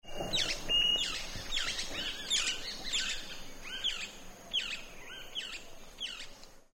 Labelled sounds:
Boat-billed Flycatcher (Megarynchus pitangua)
- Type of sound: call
- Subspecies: mexicanus
- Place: Motagua Valley, Guatemala
- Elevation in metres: 300
- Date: 2011-01-11 07:00
- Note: Dry tropical forest along river bottom. Filtered below 400 Hz